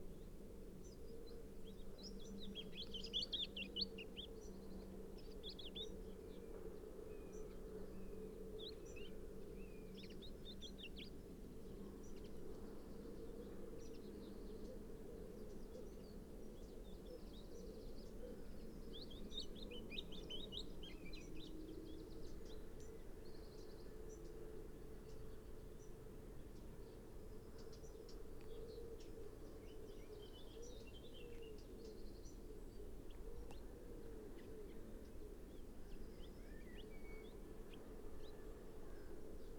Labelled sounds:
Willow Warbler (Phylloscopus trochilus)